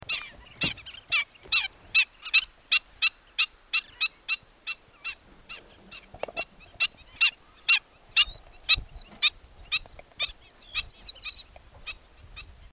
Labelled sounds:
Black-winged Stilt (Himantopus himantopus)
- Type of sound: alarm call
- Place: Oued Gharifa, Morocco
- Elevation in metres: 0
- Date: 2009-06-18